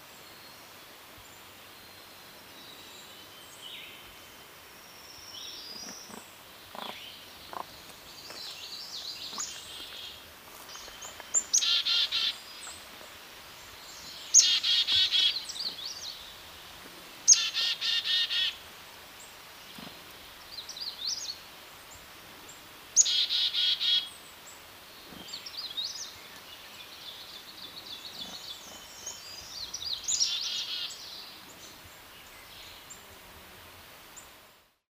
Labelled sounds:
Black-capped Chickadee (Poecile atricapillus)
- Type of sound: call